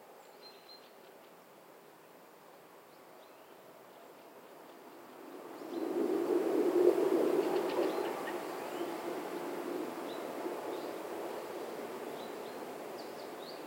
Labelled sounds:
Fieldfare (Turdus pilaris)